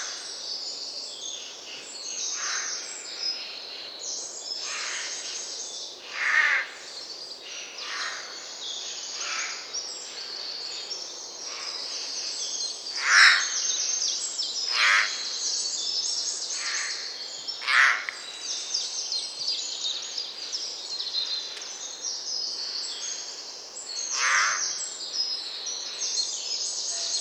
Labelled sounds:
Eurasian Jay (Garrulus glandarius)